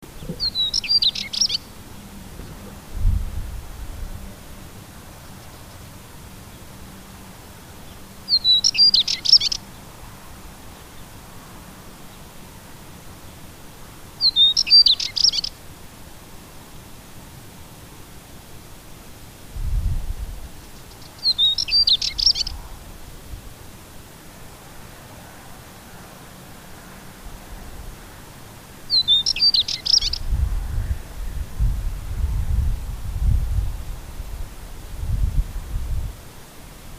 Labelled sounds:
Spectacled Warbler (Curruca conspicillata)
- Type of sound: song
- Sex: male
- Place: Barranco de la Torre, Fuerteventura, Spain
- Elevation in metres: 50
- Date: 2008-03-07 11:00
- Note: Longer section with a more repetitive verse